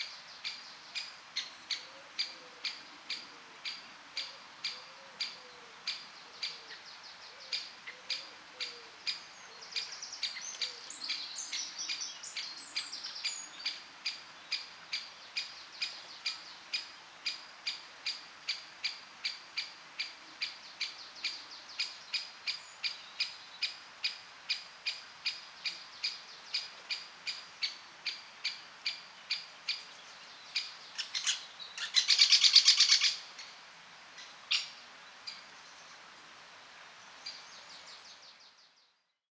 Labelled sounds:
Great Spotted Woodpecker (Dendrocopos major)
- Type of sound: call